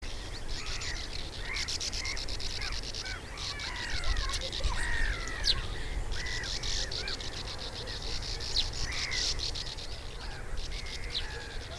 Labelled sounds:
Sand Martin (Riparia riparia)
- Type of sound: flight call
- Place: Alatyr, Russian Federation
- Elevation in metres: 80
- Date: 2014-06-19 20:00